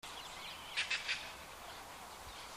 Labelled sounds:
Little Bittern (Ixobrychus minutus)
- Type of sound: call
- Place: parque del alamillo, sevilla, andalucía, Spain
- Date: 2015-11-22
- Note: En este parque se ha utilizado principalmente vegetación autóptona y además hay más macizos de matorral de lo acostumbrado en este tipo de lugares. También hay dos lagunas que se han hecho aprovechando el cercano río Guadalquivir. Por todo ésto y por su cercanía fluvial es un lugar con una alta diversidad ornítica